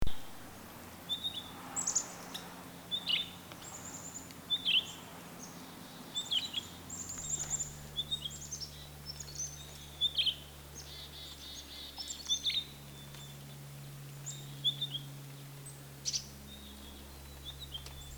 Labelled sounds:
Pine Grosbeak (Pinicola enucleator)
- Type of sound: song
- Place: 821, rue du Bourg-Talon, Québec, Qc., Canada
- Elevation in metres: 220
- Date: 2019-01-19 08:30
- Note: Posé en hauteur dans les arbres au dessus de la maison